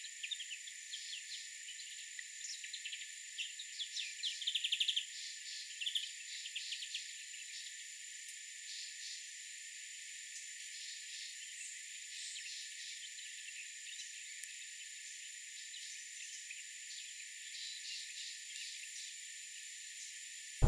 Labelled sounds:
European Greenfinch (Chloris chloris)
- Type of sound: call